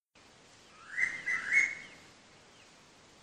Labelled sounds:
Noisy Pitta (Pitta versicolor)
- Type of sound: call
- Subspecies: simillima
- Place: Rainforest Camp, Iron Range National Park, Cape York Peninsula, Queensland, Australia
- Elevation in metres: 40
- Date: 2014-11-16 10:28